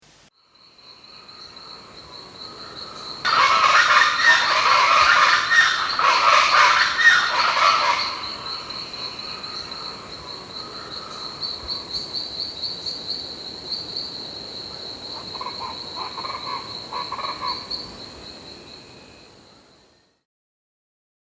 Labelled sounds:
Rufous-vented Chachalaca (Ortalis ruficauda)
- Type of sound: call
- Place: Sierra de San Luis, Venezuela
- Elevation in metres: 1500